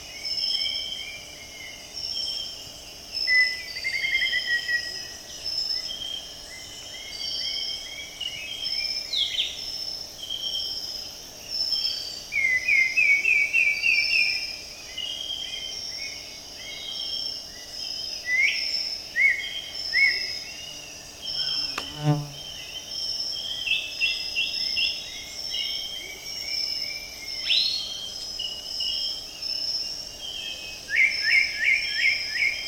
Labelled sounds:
Lawrence's Thrush (Turdus lawrencii)